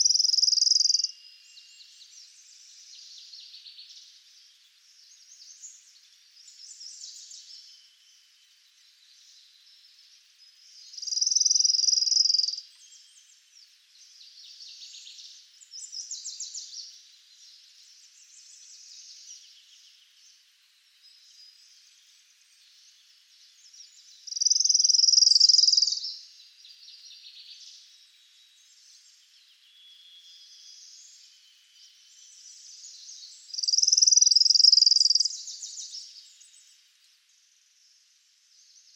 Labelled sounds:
Orange-crowned Warbler (Leiothlypis celata)
- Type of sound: song